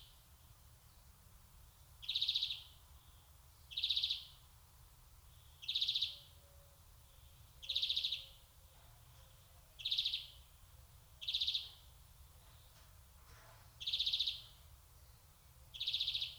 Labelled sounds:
European Greenfinch (Chloris chloris)
- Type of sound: song